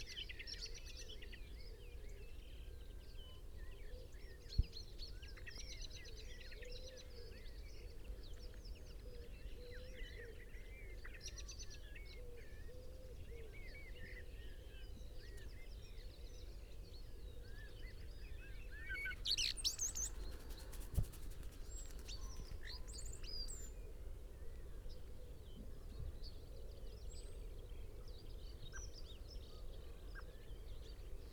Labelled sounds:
Common Blackbird (Turdus merula)